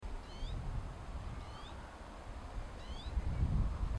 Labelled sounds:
Lesser Redpoll (Acanthis cabaret)
- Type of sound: call
- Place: Lower Shotover, Queenstown Lakes District, Otago, New Zealand
- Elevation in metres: 360
- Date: 2014-10-02 09:00
- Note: A bird calling quietly from a tree. Introduced species